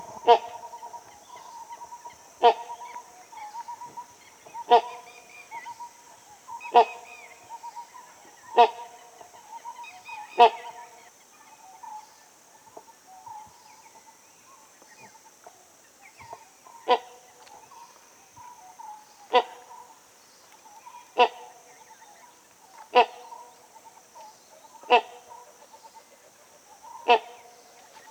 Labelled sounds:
Great Hornbill (Buceros bicornis)
- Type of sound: call, song
- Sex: male
- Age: adult
- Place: Nagaon (near Bagari N.C.), Upper Assam Division, Assam, India
- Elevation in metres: 100
- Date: 2024-02-12 16:00
- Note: calls of a male sitting in a tree together with its female mate